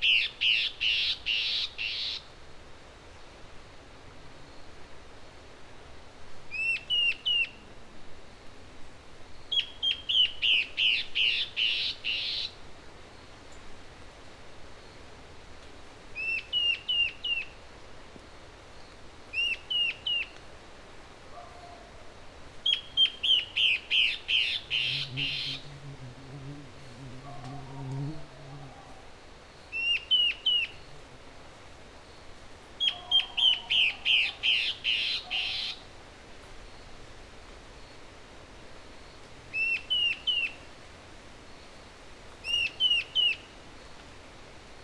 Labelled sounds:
Guianan Warbling Antbird (Hypocnemis cantator)
- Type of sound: song